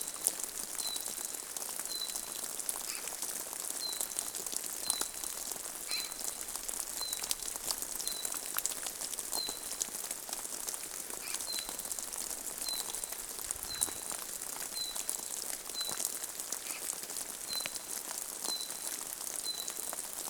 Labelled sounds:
Common Chaffinch (Fringilla coelebs)
- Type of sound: call